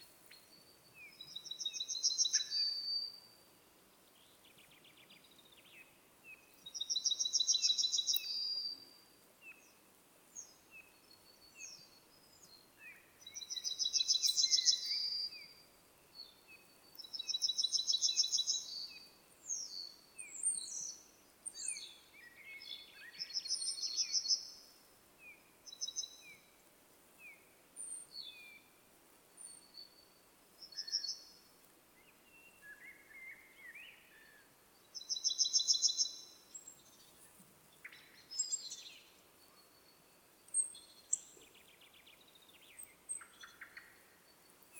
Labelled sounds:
Yellowhammer (Emberiza citrinella)
- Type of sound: song
- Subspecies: citrinella
- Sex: male
- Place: Olbramovice, Benešov District, Central Bohemian Region, Czech Republic
- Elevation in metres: 500
- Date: 2024-02-18 17:00
- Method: in the hand